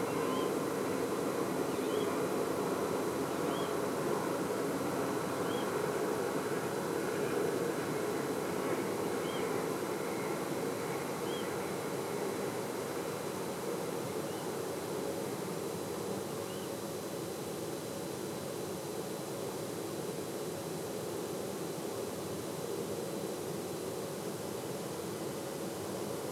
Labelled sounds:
Tawny Owl (Strix aluco)
- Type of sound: call